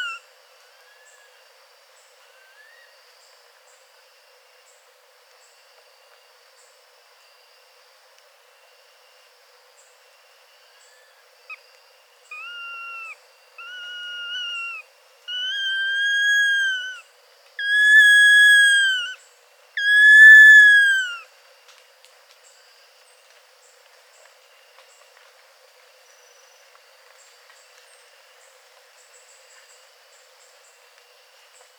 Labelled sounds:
Long-billed Woodcreeper (Nasica longirostris)
- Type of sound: song